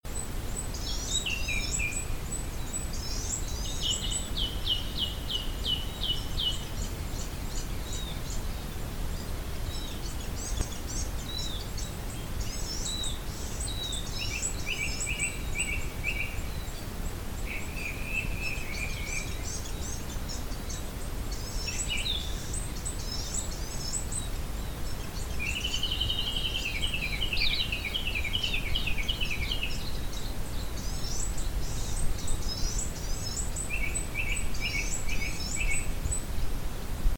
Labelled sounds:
Song Thrush (Turdus philomelos)
- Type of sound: song, mimicing chatham gerygone
- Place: Tuku Nature Reserve, Chatham Islands, New Zealand
- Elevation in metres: 240
- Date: 2017-10-31 09:30